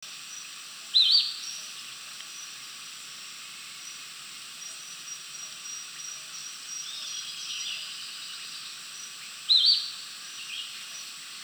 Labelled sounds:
Greenish Elaenia (Myiopagis viridicata)
- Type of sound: song
- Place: Montanha, Espírito Santo, Brazil
- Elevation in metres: 190
- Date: 2020-11-22 06:30
- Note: FCF 02940